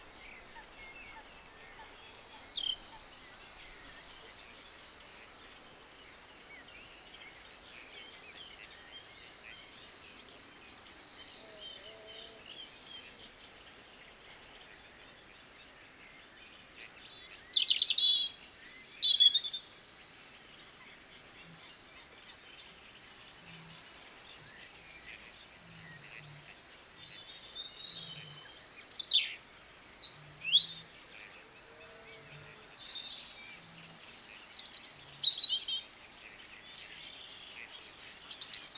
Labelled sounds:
European Robin (Erithacus rubecula)
- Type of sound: song
- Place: Avalon Marshes, Somerset, England, United Kingdom
- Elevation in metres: 0
- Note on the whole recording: Robins singing in a wetland landscape at dusk, May 2020. Location tagged as the Avalon Marshes Centre who provide information, education and events in this area. Recorded with an Olympus LS-12 and Sennheiser ME66. Fairly heavily edited below 3000 Hz to reduce the sounds from road vehicles